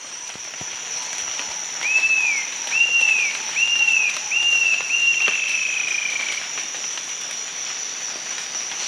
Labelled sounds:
Yellow-billed Jacamar (Galbula albirostris)
- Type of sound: song
- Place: km 88 area, Bolivar, Venezuela
- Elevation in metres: 100
- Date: 2002-07-25 06:00
- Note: ID certainty 100%. (Archiv. tape 152 side A track 30 seq. A)